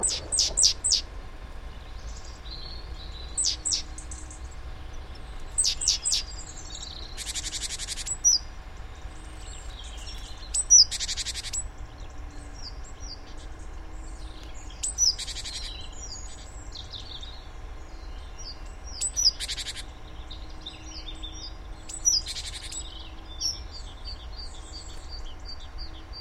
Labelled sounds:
Great Tit (Parus major)
- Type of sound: call, hunting shoots
- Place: Petit-Mars, Loire-Atlantique, Pays de la Loire, France
- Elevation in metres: 10
- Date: 2016-01-09 09:30